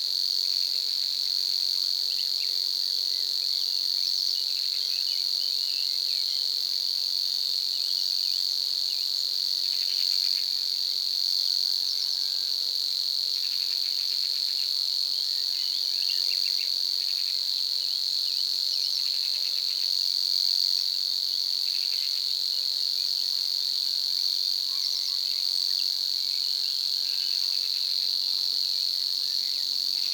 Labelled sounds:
Savi's Warbler (Locustella luscinioides)